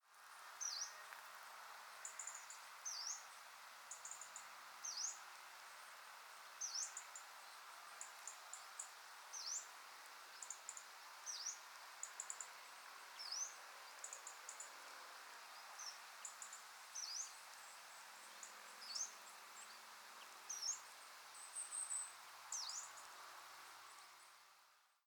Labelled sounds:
Yellow-browed Warbler (Phylloscopus inornatus)
- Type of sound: call
- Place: Torslandaviken, Gothenburg, Göteborg, Västra Götalands län, Sweden
- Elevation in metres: 0
- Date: 2016-09-24 09:45
- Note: Calls from a vagrant. High pass filtered